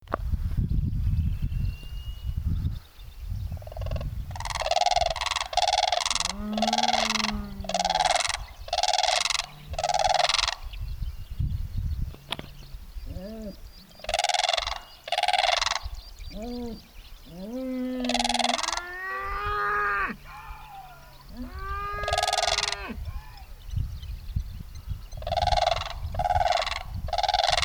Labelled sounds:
Blue Crane (Grus paradisea)
- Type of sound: call
- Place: Leewrand, on Jagersfontein rd, Bloemfontein, Free State, South Africa
- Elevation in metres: 1400
- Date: 2020-02-09 09:00